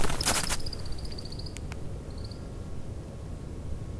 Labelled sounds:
American Woodcock (Scolopax minor)
- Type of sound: flight call
- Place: Bernards (near Basking Ridge), Somerset County, New Jersey, United States
- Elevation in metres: 70
- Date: 2021-03-05 07:00
- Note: Wing beats after bird was flushed